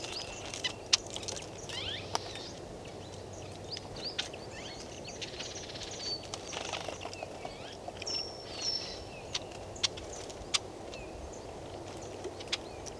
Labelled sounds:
Krüper's Nuthatch (Sitta krueperi)
- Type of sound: call
- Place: Pozantı, Adana, Turkey
- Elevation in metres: 1700
- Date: 2020-12-19 09:00